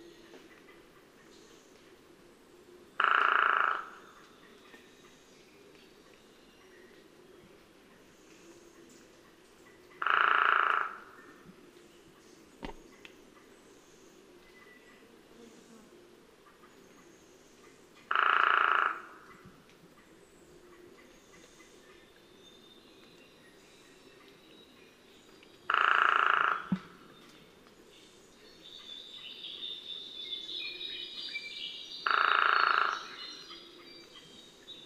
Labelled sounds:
Hairy Woodpecker (Leuconotopicus villosus)
- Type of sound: drumming